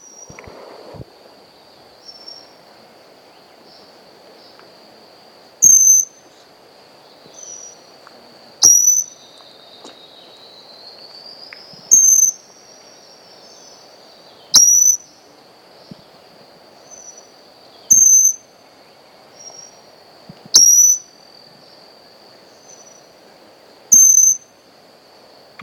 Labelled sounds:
Pygmy Cupwing (Pnoepyga pusilla)
- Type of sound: song
- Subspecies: everetti
- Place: Kelimutu, Kabupaten Ende, Nusa Tenggara Timur, Indonesia
- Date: 1998-08-22